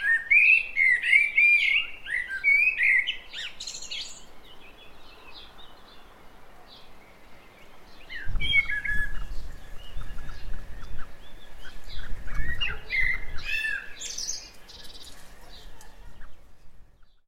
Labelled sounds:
Common Blackbird (Turdus merula)
- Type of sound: song